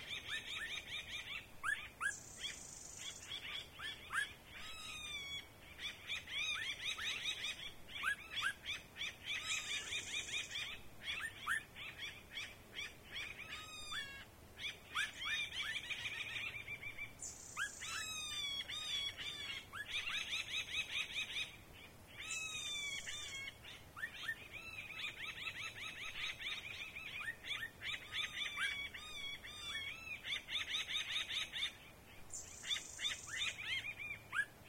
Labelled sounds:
Blackish Tapaculo (Scytalopus latrans)
- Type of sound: song